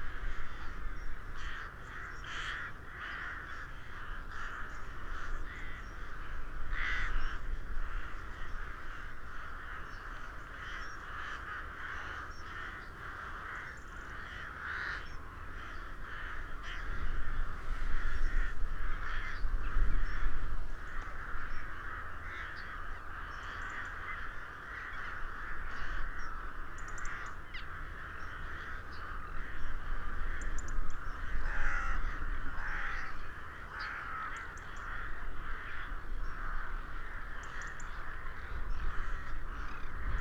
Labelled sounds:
Rook (Corvus frugilegus)